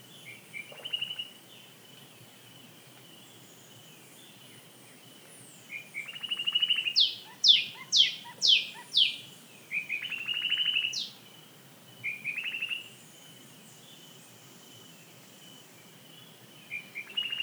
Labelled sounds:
Sepia-brown Wren (Cinnycerthia olivascens)